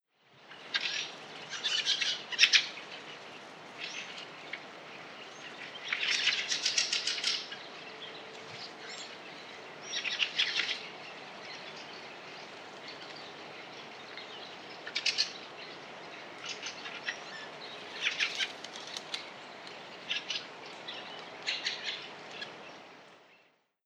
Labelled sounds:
Fieldfare (Turdus pilaris)
- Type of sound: call
- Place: Baggböle, Umeå, Västerbottens län, Sweden
- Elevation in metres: 10
- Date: 2021-10-27 12:00